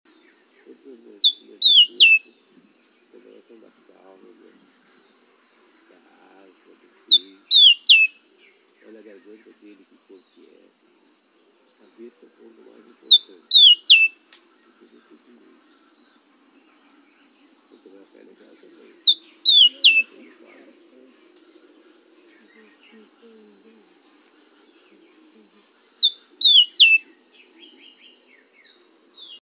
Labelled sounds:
Fawn-breasted Wren (Cantorchilus guarayanus)
- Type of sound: song
- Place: Passo do Lontra, Pantanal de Miranda, MS, Brazil
- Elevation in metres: 90
- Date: 2014-08-17 07:30